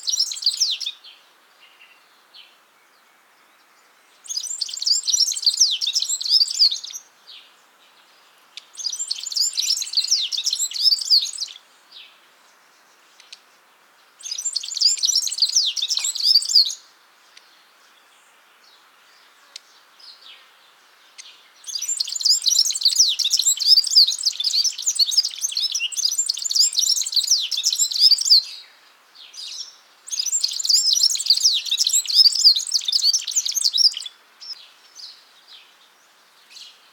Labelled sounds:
Cape Canary (Serinus canicollis)
- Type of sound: song